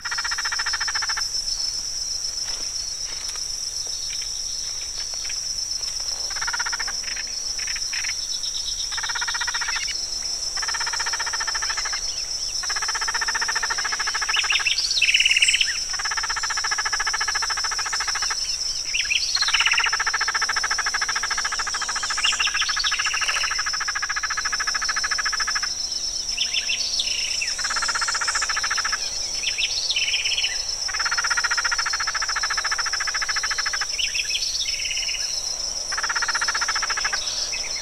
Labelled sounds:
Dusky Spinetail (Synallaxis moesta)
- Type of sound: song
- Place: Ministerio road, Napo, Ecuador
- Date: 2006-02-15 16:00
- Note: ID certainty 100%. (Archiv. tape 192 side A track 30 seq. A)